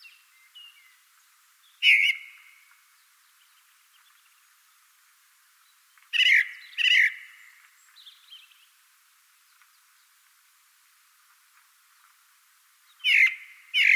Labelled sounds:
Ring Ouzel (Turdus torquatus)
- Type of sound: song